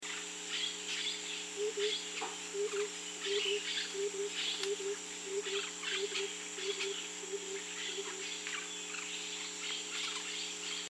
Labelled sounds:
Gilded Barbet (Capito auratus)
- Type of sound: song
- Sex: male
- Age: adult
- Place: Mucajaí, Roraima, Brazil
- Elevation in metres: 280
- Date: 2022-01-13 08:28